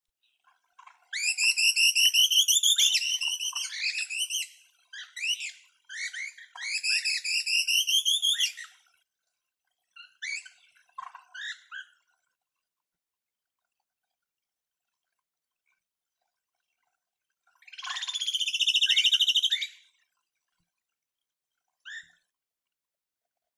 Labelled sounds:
Cinereous Becard (Pachyramphus rufus)
- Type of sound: song
- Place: Mata da Ozara, São Sebastião do Tocantins, Tocantins, Brazil
- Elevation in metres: 110
- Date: 2014-06-26 08:00